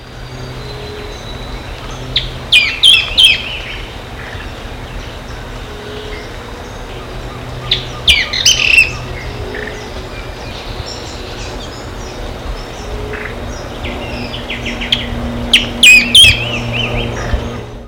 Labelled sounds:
Serra do Mar Tyrant-Manakin (Neopelma chrysolophum)
- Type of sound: song
- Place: Serra do Mar State Park. Cunha, Brazil
- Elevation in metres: 1
- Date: 2004-10-03